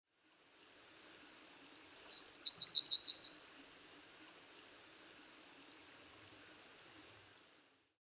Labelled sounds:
Spotted Forktail (Enicurus maculatus)
- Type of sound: song
- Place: Benog Wildlife Sanctuary, Uttarakhand, India
- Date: 2019-04-17 16:47